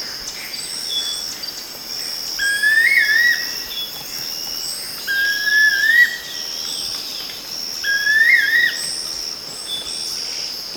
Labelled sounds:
Rufous-tailed Flatbill (Ramphotrigon ruficauda)
- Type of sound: song